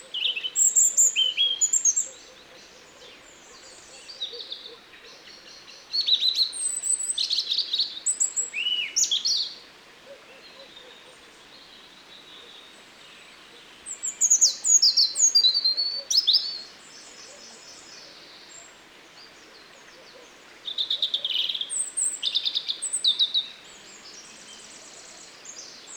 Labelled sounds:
European Robin (Erithacus rubecula)
- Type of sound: song